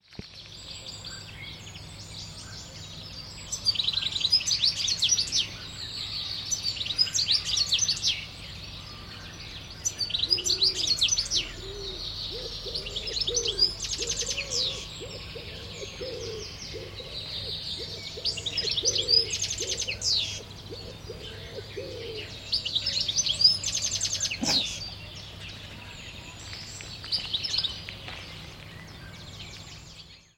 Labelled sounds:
European Goldfinch (Carduelis carduelis)
- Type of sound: song
- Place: Berlin, Berlin, Germany
- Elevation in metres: 70
- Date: 2008-04-30 00:00